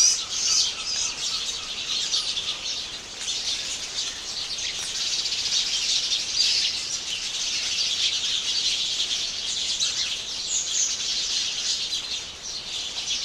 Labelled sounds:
House Sparrow (Passer domesticus)
- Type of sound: call